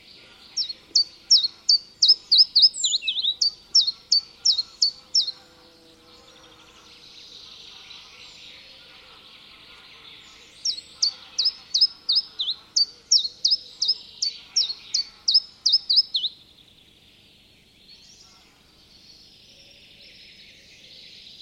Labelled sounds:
Common Chiffchaff (Phylloscopus collybita)
- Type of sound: song
- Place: Trögden, Uppsala län, Sweden
- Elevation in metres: 10
- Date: 2019-04-19 08:30
- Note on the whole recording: Mixed singer or abberrant singer. Same individual as XC467672. Found 2019 in the same spot as the mixed singer found 2020, XC557933 and XC557934. En liknande blandsångare hörs i smålomsavsnittet 00:43:15 i Jan Lindblads "Ett vildmarksrike" (1964)